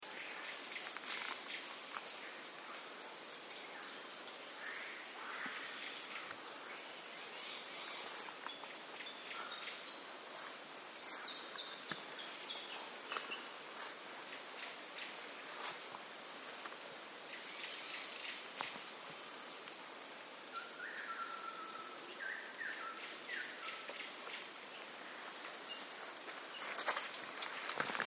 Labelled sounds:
Grey Ground Thrush (Geokichla princei)
- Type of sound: call
- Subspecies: batesi
- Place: Semuliki Forest NP, Uganda
- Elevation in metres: 700
- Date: 2014-01-27
- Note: The short high insect like buzzing calls